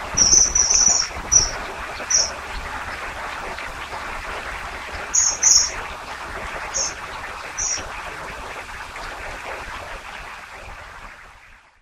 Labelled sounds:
Common Kingfisher (Alcedo atthis)
- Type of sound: call